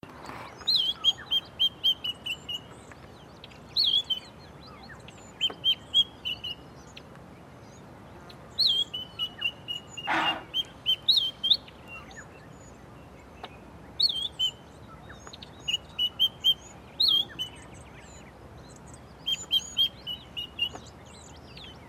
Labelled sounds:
White-browed Scrub Robin (Cercotrichas leucophrys)
- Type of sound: song
- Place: Port Alfred, Western District, Eastern Cape, South Africa
- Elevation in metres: 90
- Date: 2019-04-13 07:00
- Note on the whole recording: Bird calling from the top of a small tree on a hillside in autumn. An impala antelope does a warning call twice in this soundclip